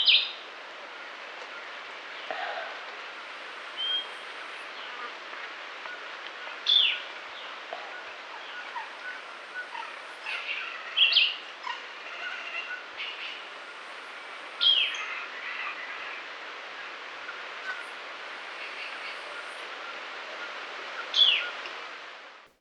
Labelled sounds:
Golden-headed Manakin (Ceratopipra erythrocephala)
- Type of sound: song